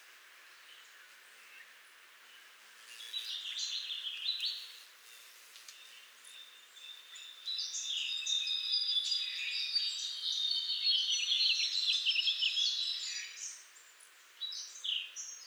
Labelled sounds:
Brown-capped Vireo (Vireo leucophrys)
- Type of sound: song